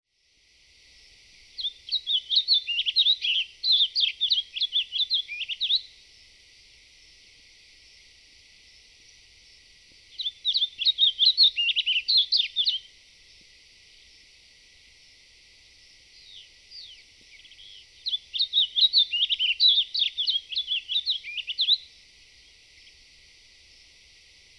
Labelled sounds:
Masked Yellowthroat (Geothlypis aequinoctialis)
- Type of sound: song
- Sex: male
- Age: adult
- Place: Lençóis, State of Bahia, Brazil
- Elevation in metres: 750
- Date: 2020-06-24 07:30